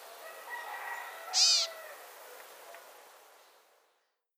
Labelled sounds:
Tropical Gnatcatcher (Polioptila plumbea)
- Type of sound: call
- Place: Mana Dulce, Cundinamarca, Colombia
- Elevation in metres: 380
- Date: 2018-07-22 08:30